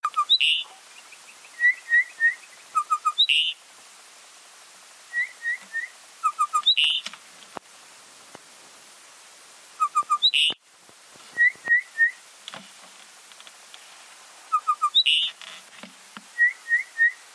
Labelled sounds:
Bokmakierie (Telophorus zeylonus)
- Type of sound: call
- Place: Grahamstown, Western District, Eastern Cape, South Africa
- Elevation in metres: 650
- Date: 2016-03-28 12:30
- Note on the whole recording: A pair seen and heard calling from low Acacia Karoo trees beside some settling ponds